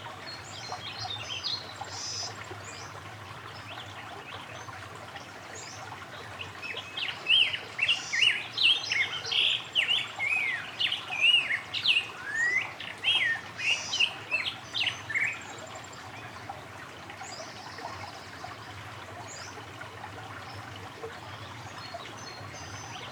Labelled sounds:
Black-headed Grosbeak (Pheucticus melanocephalus)
- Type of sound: song